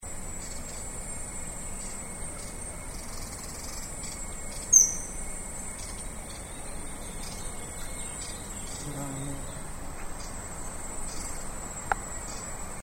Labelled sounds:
Mountain Tailorbird (Phyllergates cucullatus)
- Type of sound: alarm notes
- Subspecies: hedymeles
- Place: Indonesia Sulawesi: nr Molino, Lompobattang Mts, Indonesia
- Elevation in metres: 900
- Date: 2011-08-27 09:20